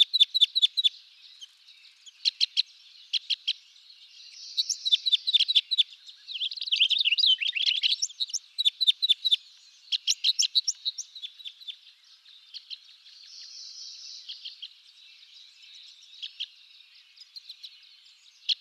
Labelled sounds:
Cassia Crossbill (Loxia sinesciuris)